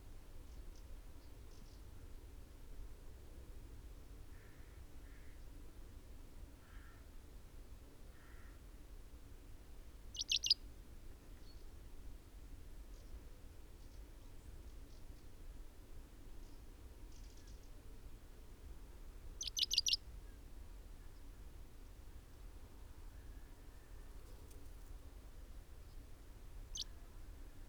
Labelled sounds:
Common Chaffinch (Fringilla coelebs)